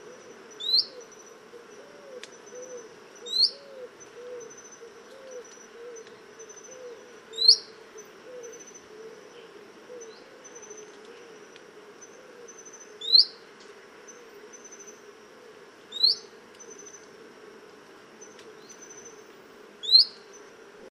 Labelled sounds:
Melanesian Whistler (Pachycephala chlorura)